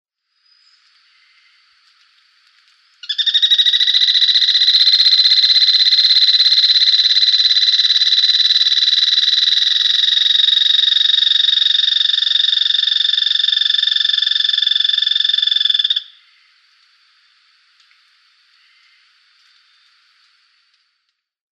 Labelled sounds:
Santa Marta Tapaculo (Scytalopus sanctaemartae)
- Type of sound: song
- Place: Santa Marta Lorenzo road, Magdalena 500 -, Colombia
- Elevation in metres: 2500
- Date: 1994-01-03 07:15